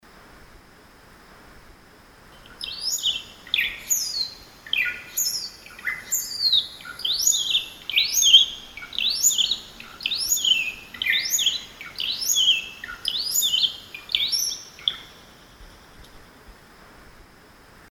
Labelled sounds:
Yellow-bellied Flyrobin (Cryptomicroeca flaviventris)
- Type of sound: song
- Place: Mount Koghis, Dumbéa, Province Sud, New Caledonia, France
- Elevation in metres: 500
- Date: 2015-09-04 14:30